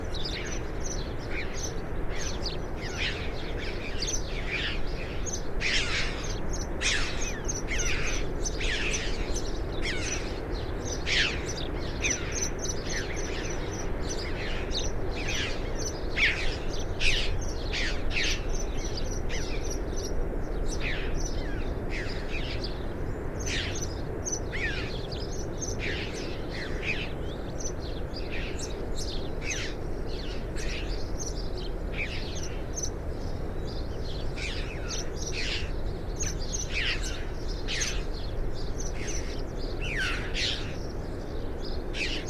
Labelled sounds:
Red-billed Chough (Pyrrhocorax pyrrhocorax)
- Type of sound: call, flight call
- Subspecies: pyrrhocorax
- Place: Kilchoman, Argyll and Bute, Scotland, United Kingdom
- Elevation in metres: 40
- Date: 2018-05-20 08:14
- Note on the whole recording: Chough call ... not filtered ... parabolic ... background noise